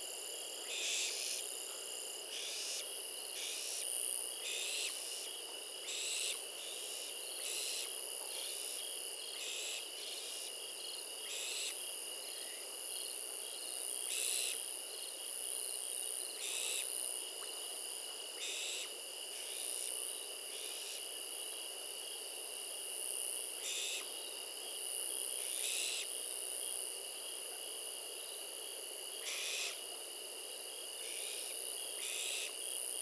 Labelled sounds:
American Barn Owl (Tyto furcata)